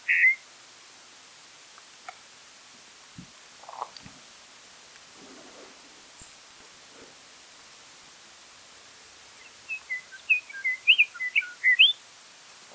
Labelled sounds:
Scott's Oriole (Icterus parisorum)
- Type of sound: song